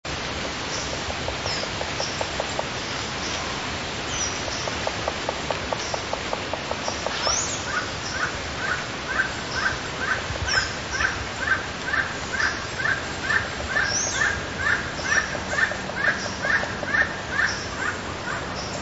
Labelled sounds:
Groove-billed Toucanet (Aulacorhynchus sulcatus)
- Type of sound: call
- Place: Rancho Grande, Parque Nacional Henri Pittier, Aragua, Venezuela
- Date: 1998-02-28
- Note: Scores for calls